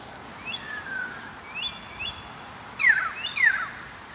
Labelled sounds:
Grey Goshawk (Accipiter novaehollandiae)
- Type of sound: call
- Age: adult
- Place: Aspley, Brisbane City, Queensland, Australia
- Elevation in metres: 30
- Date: 2021-03-21 08:20